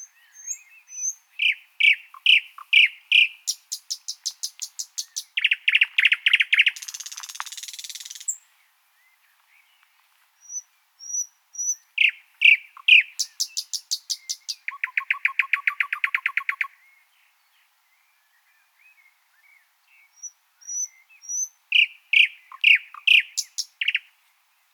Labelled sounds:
Thrush Nightingale (Luscinia luscinia)
- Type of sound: song